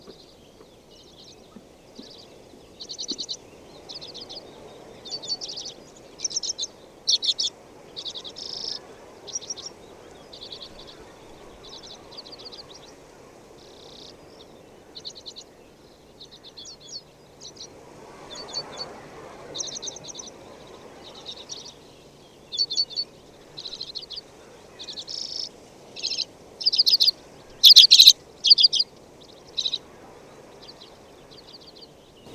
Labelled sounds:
Lesser Redpoll (Acanthis cabaret)
- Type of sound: song
- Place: Ireland (near Kylegrove), Laois, County Laois, Ireland
- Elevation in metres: 110
- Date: 2021-05-06 11:30